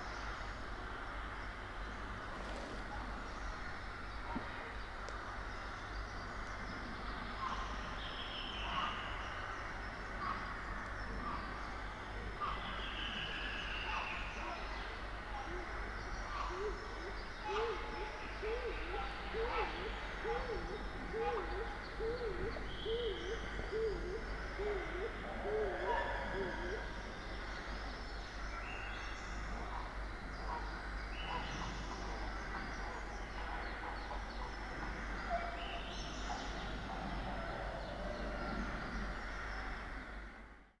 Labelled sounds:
Stock Dove (Columba oenas)
- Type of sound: song